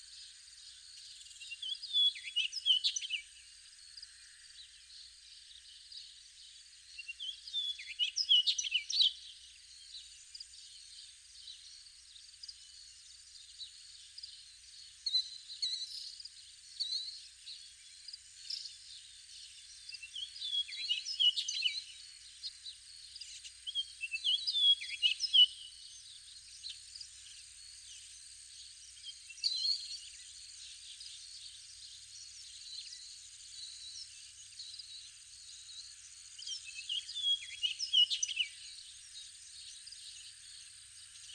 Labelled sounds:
Orchard Oriole (Icterus spurius)
- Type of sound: song
- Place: Privanzas Los Mochis Ahome, Sinaloa, Mexico
- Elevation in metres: 10
- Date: 2019-07-08 08:30